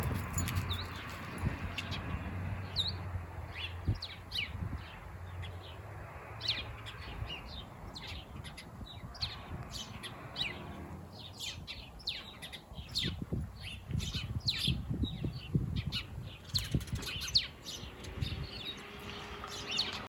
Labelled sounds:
House Sparrow (Passer domesticus)
- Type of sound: call
- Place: Tonopah, Nye County, Nevada, United States
- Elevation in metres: 1800
- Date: 2022-04-05 12:30